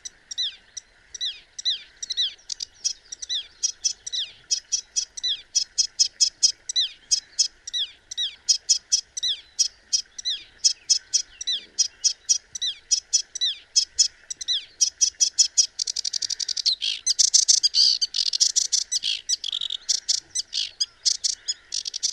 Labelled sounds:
Sedge Warbler (Acrocephalus schoenobaenus)
- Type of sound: song